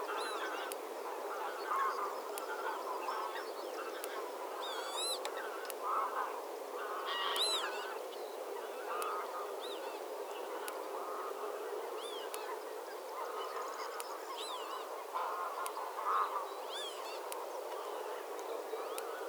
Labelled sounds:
Green Toad (Bufotes viridis)
- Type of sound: advertisement call